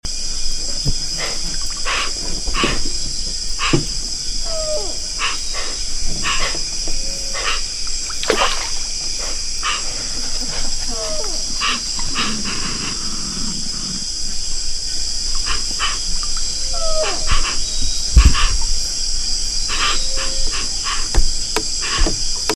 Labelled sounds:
Hoatzin (Opisthocomus hoazin)
- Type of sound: song
- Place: La Selva Lodge, Sucumbios/Napo, Ecuador
- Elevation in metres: 200
- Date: 2008-03-02 18:25